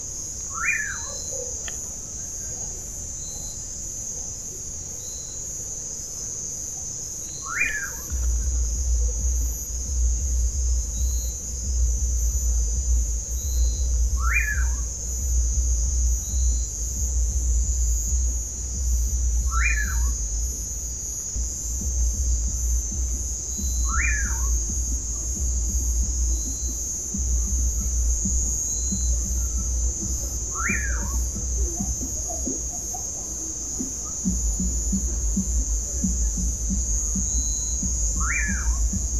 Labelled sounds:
Pauraque (Nyctidromus albicollis)
- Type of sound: aberrant, song
- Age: adult
- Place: Maceió, Maceió, Alagoas, Brazil
- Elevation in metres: 70
- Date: 2022-08-11 21:30